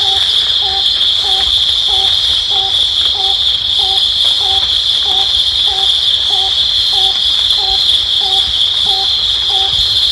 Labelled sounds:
Makira Owl (Athene roseoaxillaris)
- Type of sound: song